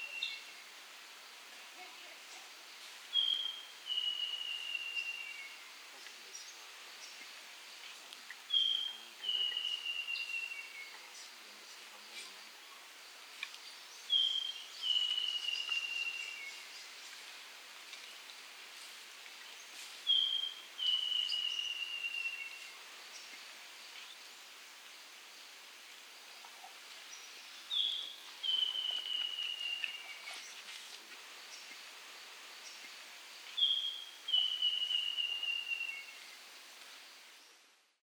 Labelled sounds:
Blue-breasted Kingfisher (Halcyon malimbica)
- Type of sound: song